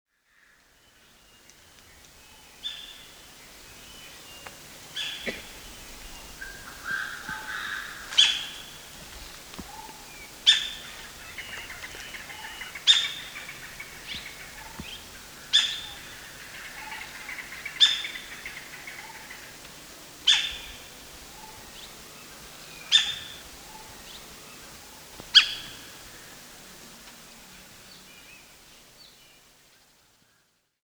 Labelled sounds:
Streak-throated Woodpecker (Picus xanthopygaeus)
- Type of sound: call
- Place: Tmat Boey, Preah Vihear Province, Cambodia
- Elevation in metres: 100